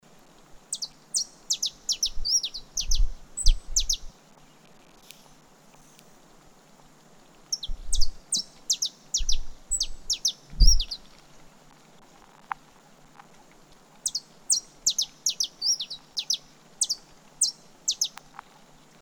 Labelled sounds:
Saffron Finch (Sicalis flaveola)
- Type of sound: song
- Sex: male
- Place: Inocência, Mato Grosso do Sul, Brazil
- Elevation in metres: 500
- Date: 2012-01-12 06:30
- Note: FNJV 29898 - Casa da Floresta